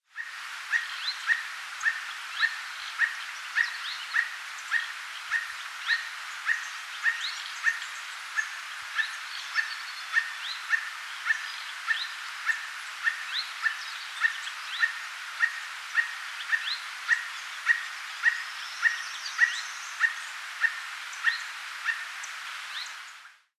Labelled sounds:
Black-throated Toucanet (Aulacorhynchus atrogularis)
- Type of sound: song
- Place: Abra Patricia road, San Martín, Peru
- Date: 2007-12-30 09:30
- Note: ID certainty 100%. (Archiv. tape 523 side A track 197 seq. A)